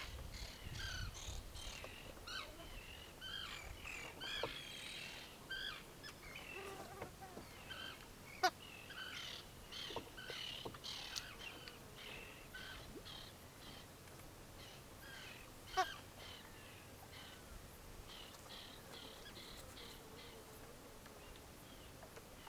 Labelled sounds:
Common Tern (Sterna hirundo)